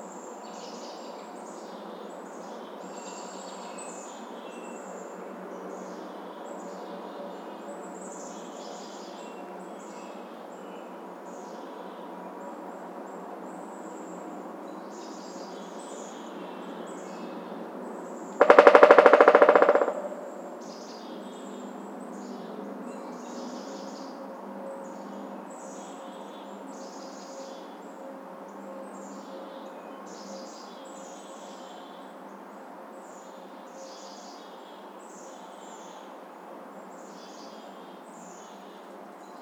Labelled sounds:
Pileated Woodpecker (Dryocopus pileatus)
- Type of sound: drumming